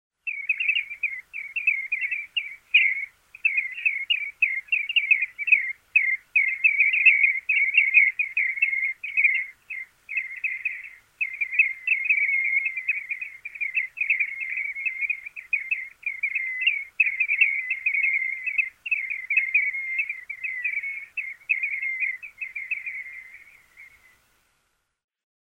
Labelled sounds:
Tawny-throated Dotterel (Oreopholus ruficollis)
- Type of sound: call, calls (flock)
- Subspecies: ruficollis
- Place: Estancia 25 de Mayo (La Seccion), El Calafate, Santa Cruz, Argentina
- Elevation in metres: 25